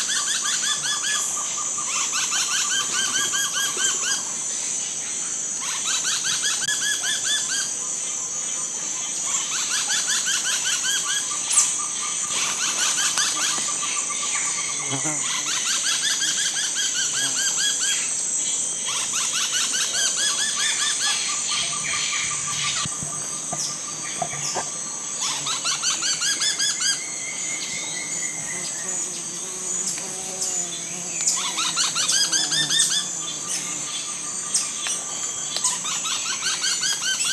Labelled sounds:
Lemon-spectacled Tanager (Chlorothraupis olivacea)
- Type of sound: song